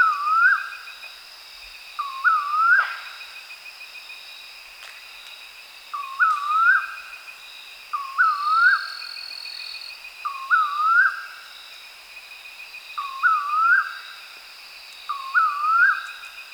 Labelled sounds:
Silky-tailed Nightjar (Antrostomus sericocaudatus)
- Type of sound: song